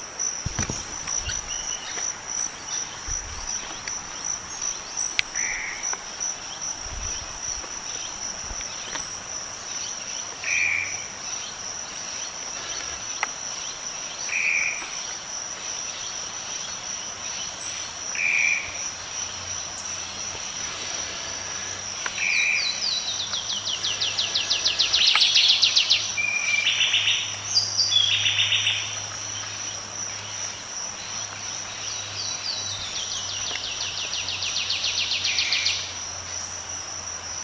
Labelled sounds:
Bay Wren (Cantorchilus nigricapillus)
- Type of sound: song